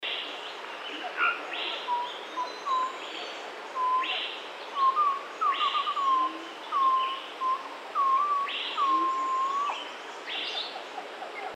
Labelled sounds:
Yellow-vented Green Pigeon (Treron seimundi)
- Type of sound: song
- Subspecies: seimundi
- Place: Base of Old road to Fraser's Hill. The Gap, Pahang, Malaysia
- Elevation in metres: 900
- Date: 2019-02-28 10:01